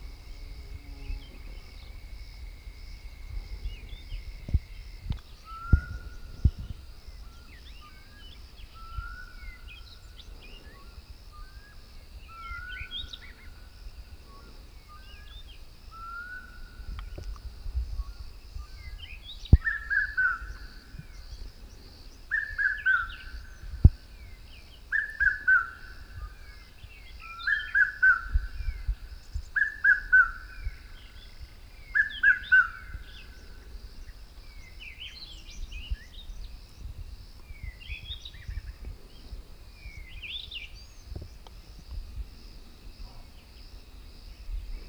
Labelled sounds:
Black Cuckoo (Cuculus clamosus)
- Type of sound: call